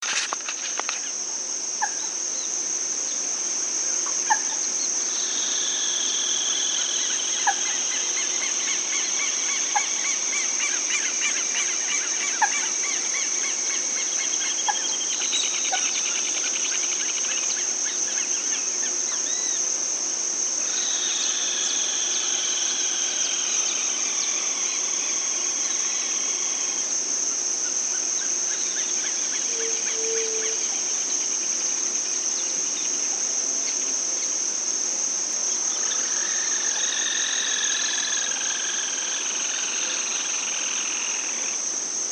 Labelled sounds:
Rufous-sided Crake (Laterallus melanophaius)
- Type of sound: duet
- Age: adult
- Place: Pouso Redondo, Santa Catarina, Brazil
- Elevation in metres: 360
- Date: 2022-03-30 08:30
- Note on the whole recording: Laterallus sp. Duet in 5, 20, 35 and 48 seconds